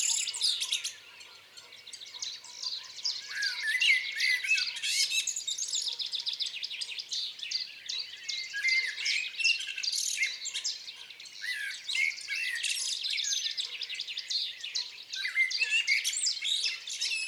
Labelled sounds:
Common Blackbird (Turdus merula)
- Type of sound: song